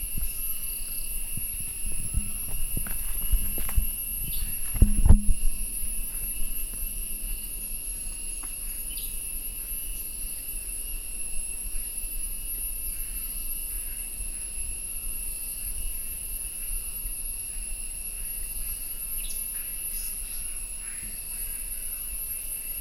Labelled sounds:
Philippine Leaf Warbler (Phylloscopus olivaceus)
- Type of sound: call